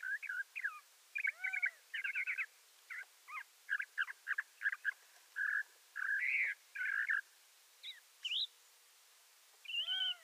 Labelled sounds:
Northern Mockingbird (Mimus polyglottos)
- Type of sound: song